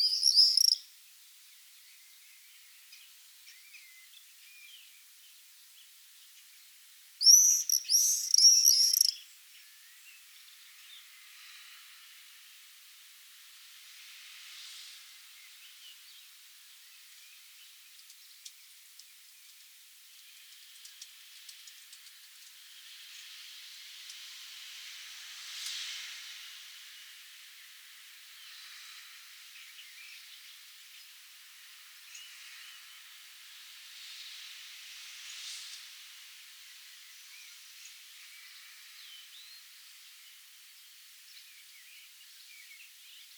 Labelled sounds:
Common Swift (Apus apus)
- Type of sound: call